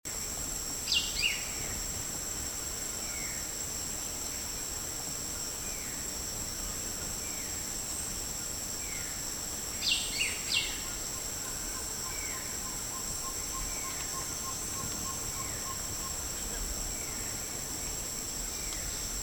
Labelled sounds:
Yellow-green Grosbeak (Caryothraustes canadensis)
- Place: PNN Chiribiquete, cunaré- Amú, Colombia
- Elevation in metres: 350
- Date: 2001-01-02